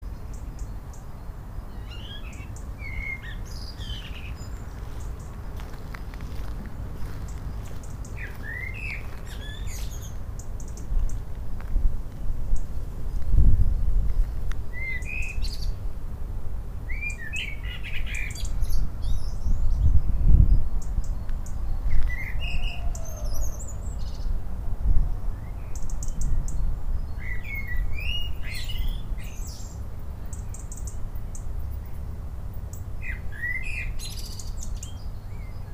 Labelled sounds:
Common Blackbird (Turdus merula)
- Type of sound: song
- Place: Rennes, Ille-et-Vilaine, Brittany, France
- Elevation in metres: 50
- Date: 2013-03-19 18:29
- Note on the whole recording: Blackbird in some trees by a lake in Rennes, about 6m from me, on a mild evening. It hopped from tree to tree occasionally, a bit wary of me. Some wind noise in the recording, and a bicycle goes past at about 1:20. Recorded direct to MP3 with Edirol R09, no postprocessing (just split-without-decoding using mp3splt)